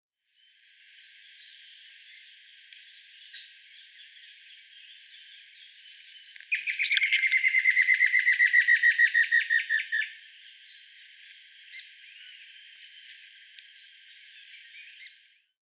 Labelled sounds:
Straight-billed Woodcreeper (Dendroplex picus)
- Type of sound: song
- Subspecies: dugandi
- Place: Mana Dulce, Cundinamarca, Colombia
- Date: 2010-01-04 17:30